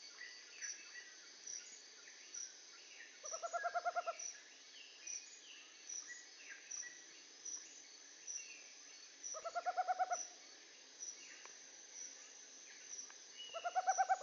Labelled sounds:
Tropical Screech Owl (Megascops choliba)
- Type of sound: song